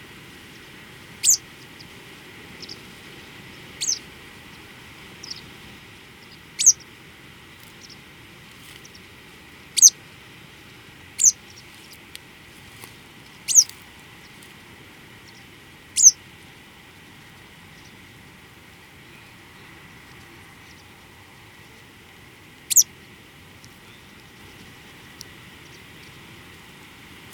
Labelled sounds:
Eastern Yellow Wagtail (Motacilla tschutschensis)